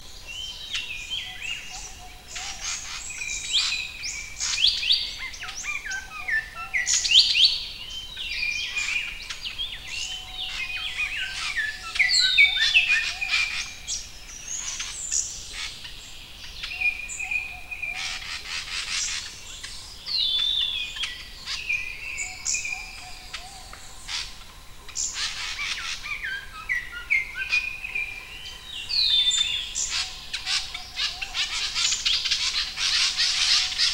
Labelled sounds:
Red-throated Ant Tanager (Habia fuscicauda)